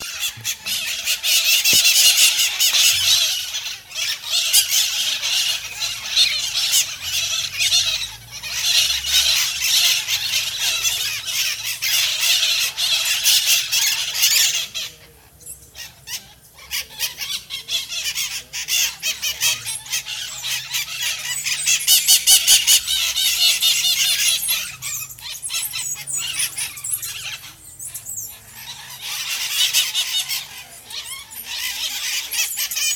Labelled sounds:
White-eyed Parakeet (Psittacara leucophthalmus)
- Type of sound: song
- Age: adult
- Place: San Pedro, San Pedro, Misiones, Argentina
- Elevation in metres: 550
- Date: 2019-11-03 13:30
- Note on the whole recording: Grabador Smartphone Motorola G5 aplicación RecForge II. Normalización y corte. Bandada grande de Calancates en un Paraiso